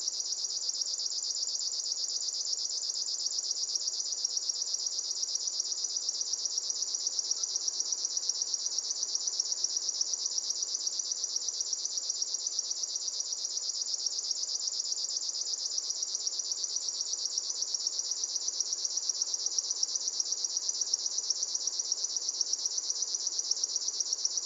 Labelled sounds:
River Warbler (Locustella fluviatilis)
- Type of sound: song